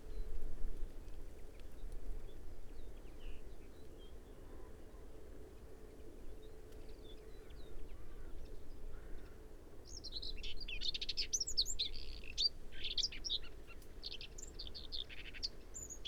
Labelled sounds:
Common Whitethroat (Curruca communis)
- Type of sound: song